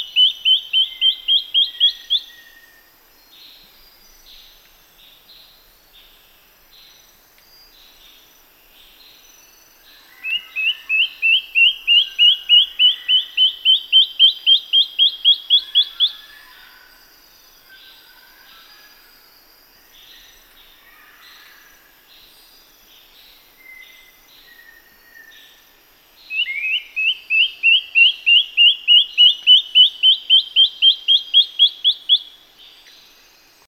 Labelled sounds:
Wing-banded Antbird (Myrmornis torquata)
- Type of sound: song